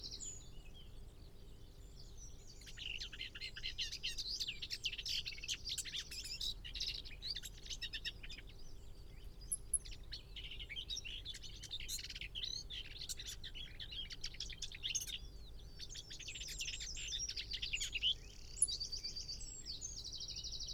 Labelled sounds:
Lesser Whitethroat (Curruca curruca)
- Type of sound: song, subsong
- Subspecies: curruca
- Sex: male
- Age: adult
- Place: Ryedale District, (near Helperthorpe), North Yorkshire, England, United Kingdom
- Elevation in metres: 100
- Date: 2022-04-29 07:15